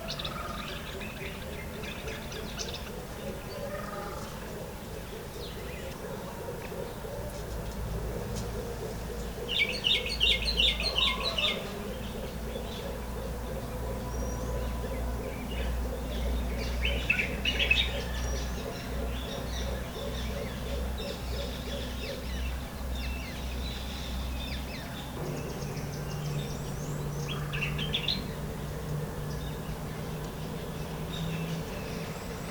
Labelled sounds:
Common Bulbul (Pycnonotus barbatus)